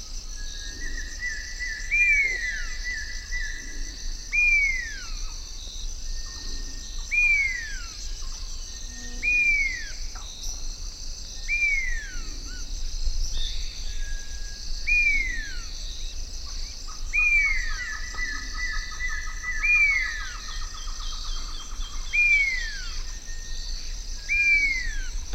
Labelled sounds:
Dusky-tailed Flatbill (Ramphotrigon fuscicauda)